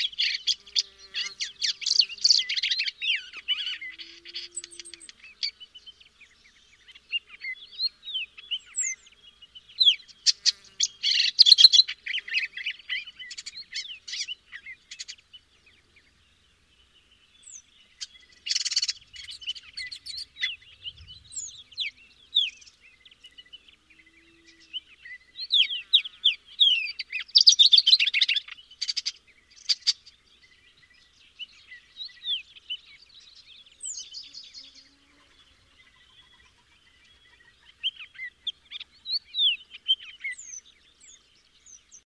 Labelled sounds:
Chestnut-vented Warbler (Curruca subcoerulea)
- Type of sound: song